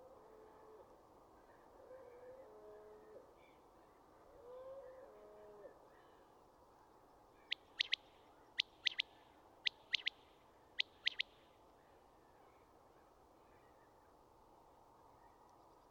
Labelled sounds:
Common Quail (Coturnix coturnix)
- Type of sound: song